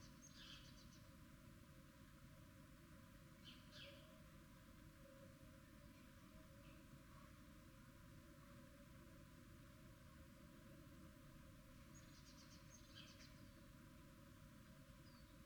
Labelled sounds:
House Sparrow (Passer domesticus)